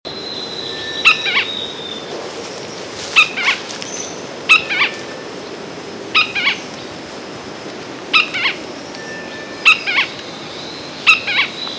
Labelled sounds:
Ruddy Spinetail (Synallaxis rutilans)
- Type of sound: song
- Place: Serra dos Carajás, PA, Brazil
- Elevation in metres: 160
- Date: 2008-08-10
- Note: At Parauapebas river trail